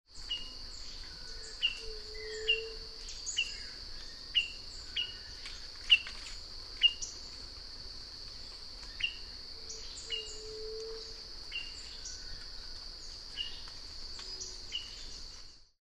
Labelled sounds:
White-breasted Wood Wren (Henicorhina leucosticta)
- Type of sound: call
- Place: RNP Los Tarrales, Suchitepéquez, Guatemala
- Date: 2024-02-11 07:00